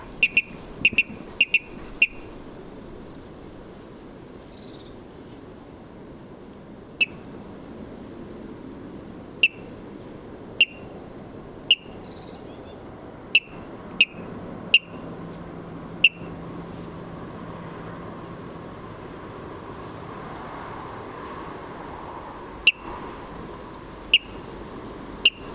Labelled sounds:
Water Rail (Rallus aquaticus)
- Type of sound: call
- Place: Kvallåkragölen, Karlshamn Municipality, Blekinge län, Sweden
- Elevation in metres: 30
- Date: 2023-03-28 13:20